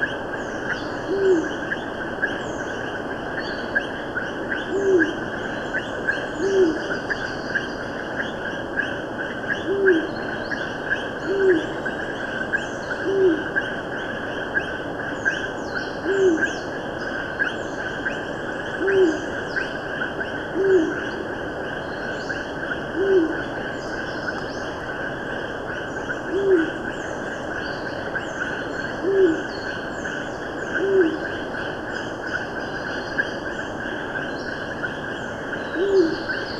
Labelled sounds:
Yellow-breasted Fruit Dove (Ptilinopus occipitalis)
- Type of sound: call